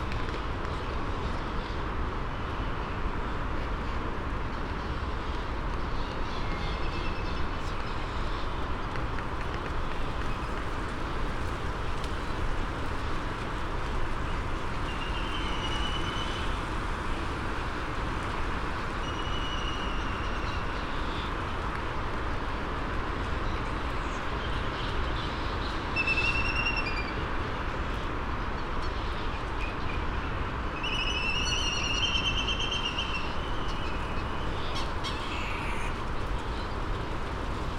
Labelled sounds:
Bonin Petrel (Pterodroma hypoleuca)